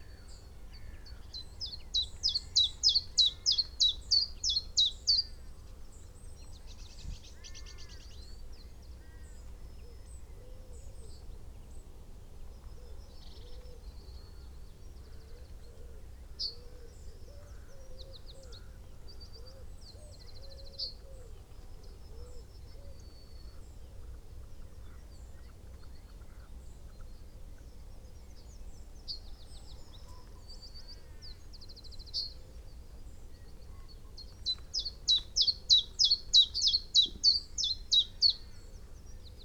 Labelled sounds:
Common Chiffchaff (Phylloscopus collybita)